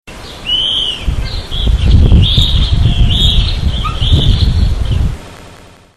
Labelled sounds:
Yellow-bellied Elaenia (Elaenia flavogaster)
- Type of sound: song
- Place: Rio Grande, Rio Grande do Sul, Brazil
- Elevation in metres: 6
- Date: 2010-10-24 16:30